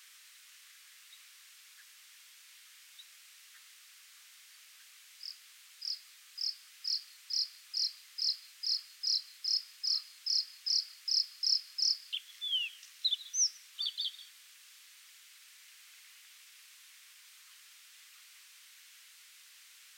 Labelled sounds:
Bluethroat (Luscinia svecica)
- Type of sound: song